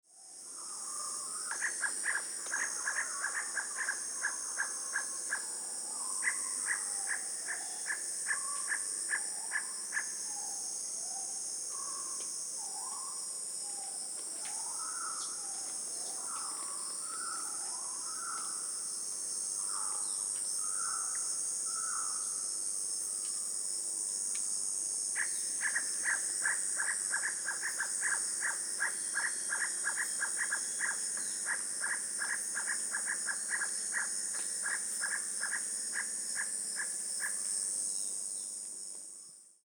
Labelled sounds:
Rufous-bellied Kookaburra (Dacelo gaudichaud)
- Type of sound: call
- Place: Waigeo, Raja Ampat Islands, West Papua, Indonesia
- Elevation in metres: 750
- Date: 2014-12-29 16:12